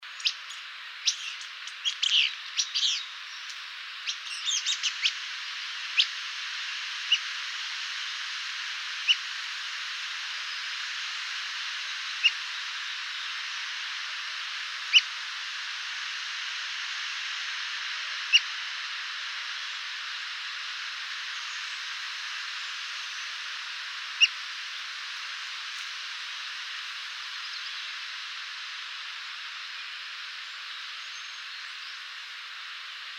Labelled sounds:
Willow Flycatcher (Empidonax traillii)
- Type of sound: call, song, interaction calls, whup calls
- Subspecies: brewsteri
- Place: Trout Creek, Wells Gray Provincial Park, British Columbia, Canada
- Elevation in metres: 700
- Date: 2014-06-28 08:57